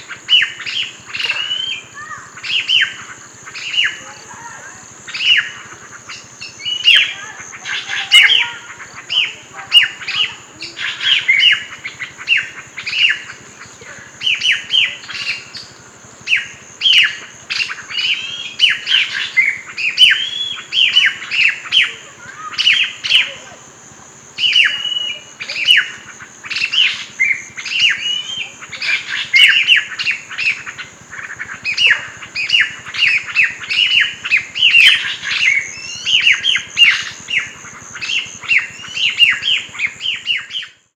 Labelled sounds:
Masked Laughingthrush (Pterorhinus perspicillatus)
- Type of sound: call